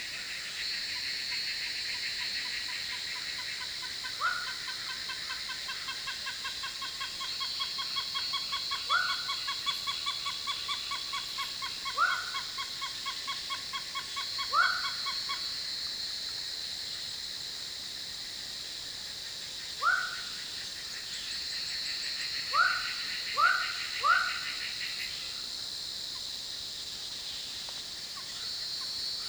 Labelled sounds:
Oriental Pied Hornbill (Anthracoceros albirostris)
- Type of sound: call
- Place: Ulu Mudah, Kedah (nr Earth Lodge), Malaysia
- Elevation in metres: 120
- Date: 2018-08-24 18:00